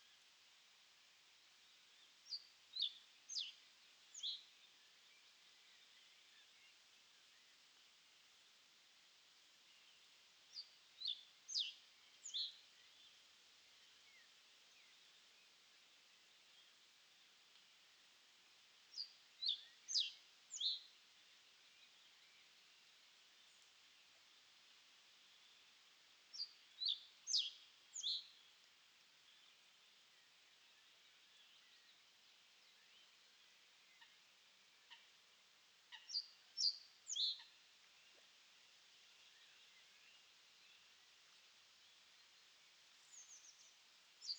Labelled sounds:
Common Reed Bunting (Emberiza schoeniclus)